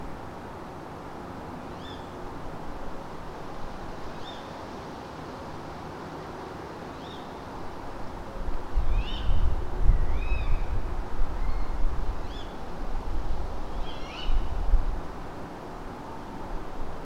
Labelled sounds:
Tawny Owl (Strix aluco)
- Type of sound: call
- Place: Great Britain (near London), Greater London, England, United Kingdom
- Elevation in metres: 70
- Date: 2020-10-07 06:30